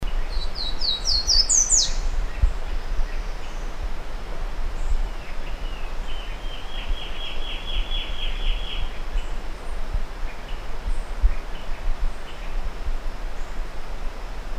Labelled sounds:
Golden-crowned Warbler (Basileuterus culicivorus)
- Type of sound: song
- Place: Carlos Botelho State Park, Sao Paulo state, Brazil
- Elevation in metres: 150
- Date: 2008-04-06 07:10